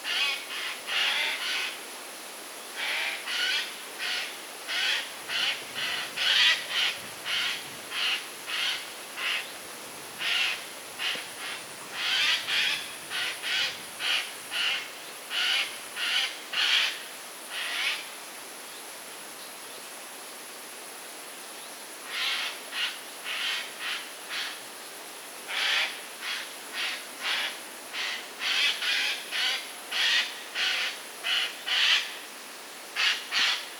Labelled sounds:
Eurasian Jay (Garrulus glandarius)
- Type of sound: call
- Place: Durmignat, Puy-de-Dôme, Auvergne-Rhône-Alpes, France
- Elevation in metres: 500
- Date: 2019-08-21 20:00
- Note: Bird calling from the underbrush in a small mixed deciduous-coniferous forest, several other jays in the area. Distance: >5m Equipment: Tascam DR-100mkIII + Sennheiser ME66/K6 + Rycote Super Softie Edits: -6dB high-pass filter at 500Hz